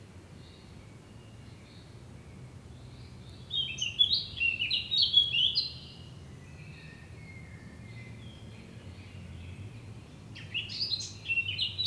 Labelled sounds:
Eurasian Blackcap (Sylvia atricapilla)
- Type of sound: song